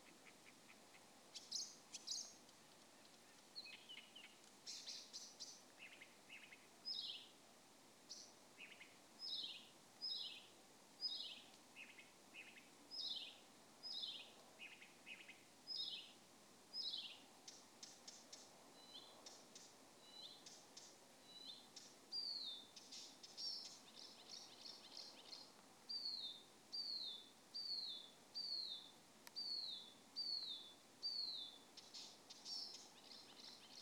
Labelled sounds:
Blyth's Reed Warbler (Acrocephalus dumetorum)
- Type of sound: song